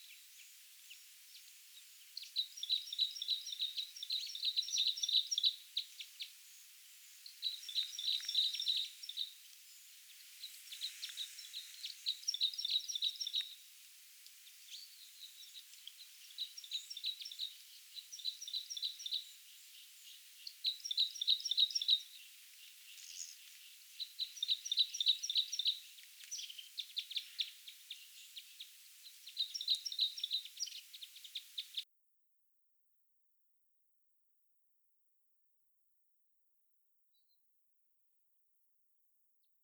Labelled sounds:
Red Crossbill (Loxia curvirostra)
- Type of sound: song